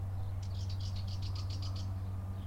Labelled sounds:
Sardinian Warbler (Curruca melanocephala)
- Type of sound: call
- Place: Tarragonès (near Cambrils), Tarragona, Catalunya, Spain
- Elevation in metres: 30
- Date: 2020-05-21 08:00